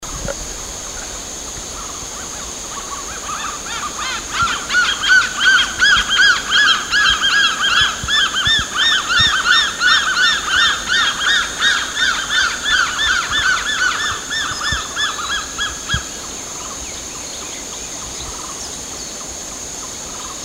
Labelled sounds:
Bushy-crested Hornbill (Anorrhinus galeritus)
- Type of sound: song
- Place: Danum Valley, Sabah, Borneo, Malaysia
- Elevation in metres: 240
- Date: 2009-08-08